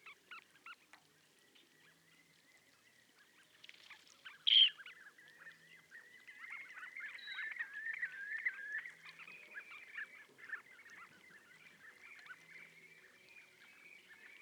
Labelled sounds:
Common Ringed Plover (Charadrius hiaticula)